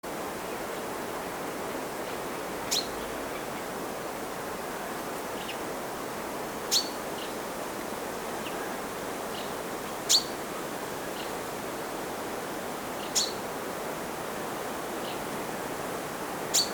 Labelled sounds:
Common Chaffinch (Fringilla coelebs)
- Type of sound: call
- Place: Staroye Kotyakovo, Batyrevskiy rayon, Chuvash Republic, Russian Federation
- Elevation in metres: 90
- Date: 2014-07-26 17:30